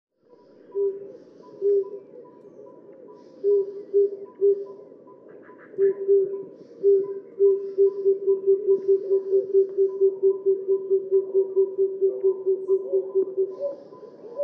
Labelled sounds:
Tambourine Dove (Turtur tympanistria)